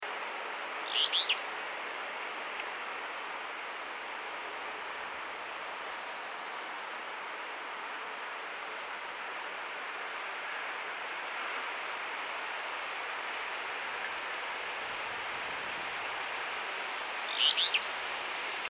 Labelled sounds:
Alder Flycatcher (Empidonax alnorum)
- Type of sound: song
- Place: Potter's Marsh, Anchorage, Alaska, United States
- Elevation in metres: 0
- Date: 2015-06-04 15:56